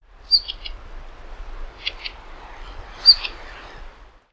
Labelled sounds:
Bluethroat (Luscinia svecica)
- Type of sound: alarm call
- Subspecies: svecica
- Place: Berlevåg, Finnmark, Norway
- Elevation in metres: 0
- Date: 2009-07-02 07:00